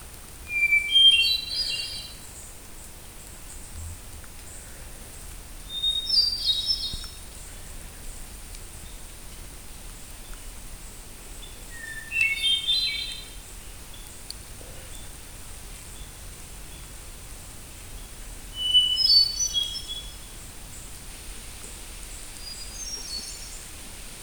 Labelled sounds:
Hermit Thrush (Catharus guttatus)
- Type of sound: song
- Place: Saint-Donat (near Saint-Donat-de-Montcalm), Lanaudière, Quebec, Canada
- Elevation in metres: 550
- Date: 2023-07-23 10:30
- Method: in the hand